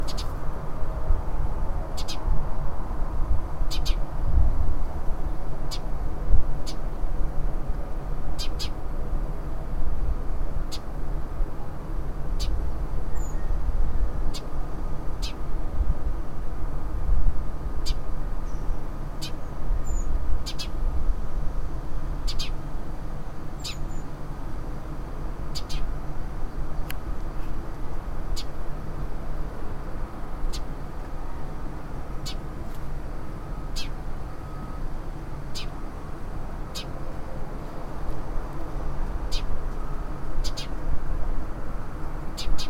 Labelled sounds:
Spanish Sparrow (Passer hispaniolensis)
- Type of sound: alarm call, call
- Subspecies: hispaniolensis
- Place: Los Rodeos (La Laguna), Tenerife, Canary Islands, Spain
- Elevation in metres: 650
- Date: 2022-06-08 18:30